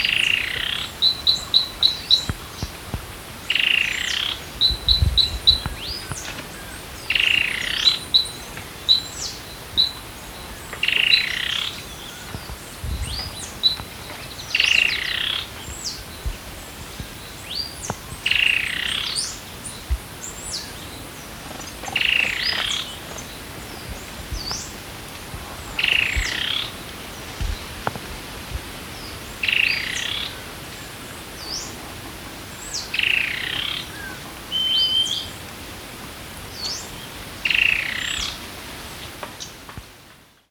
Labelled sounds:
Grey-headed Antbird (Ampelornis griseiceps)
- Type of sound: song